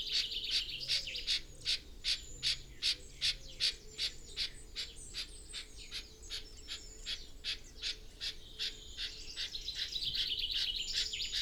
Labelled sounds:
Red-legged Partridge (Alectoris rufa)
- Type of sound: call